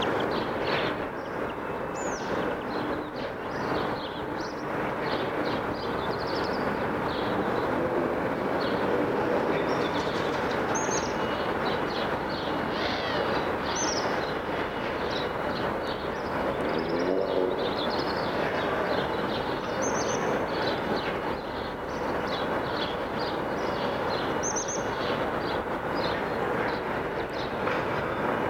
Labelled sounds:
European Crested Tit (Lophophanes cristatus)
- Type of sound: flight call